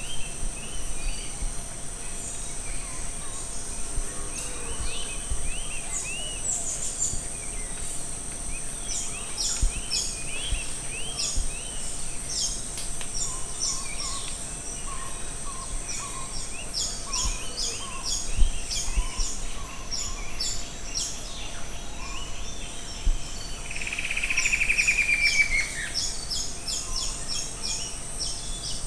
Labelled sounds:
Plain-brown Woodcreeper (Dendrocincla fuliginosa)